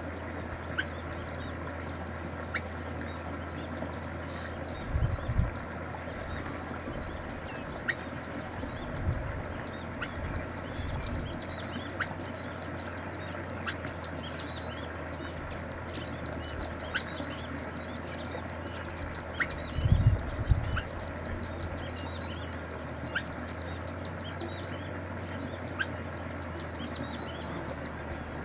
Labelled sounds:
White-breasted Waterhen (Amaurornis phoenicurus)
- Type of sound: call